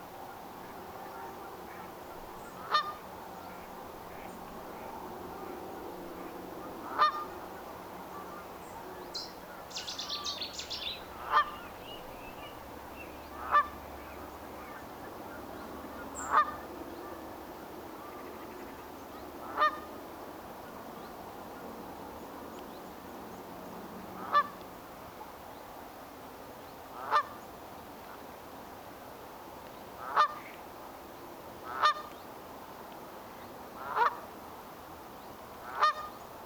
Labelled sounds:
Canada Goose (Branta canadensis)
- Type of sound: call